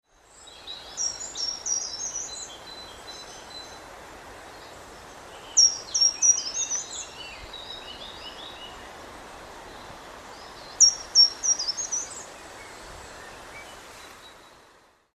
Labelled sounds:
Short-toed Treecreeper (Certhia brachydactyla)
- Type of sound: song
- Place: Parque do Bom Jesus (near Braga), Braga, Braga, Portugal
- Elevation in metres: 400
- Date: 2020-05-26 11:10